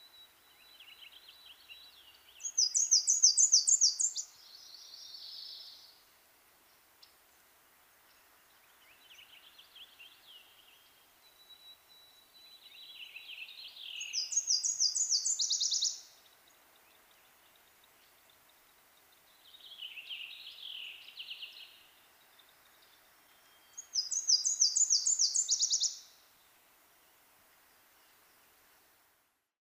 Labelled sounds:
Nashville Warbler (Leiothlypis ruficapilla)
- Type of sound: song